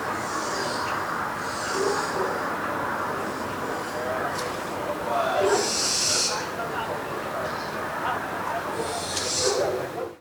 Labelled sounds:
Western Barn Owl (Tyto alba)